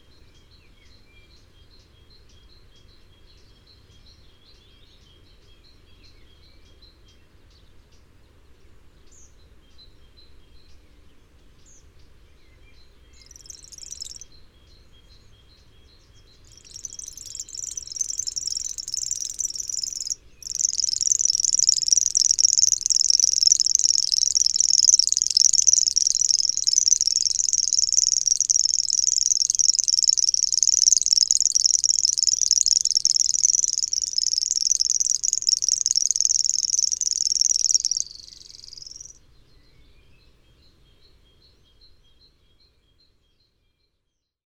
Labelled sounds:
Common Grasshopper Warbler (Locustella naevia)
- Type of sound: song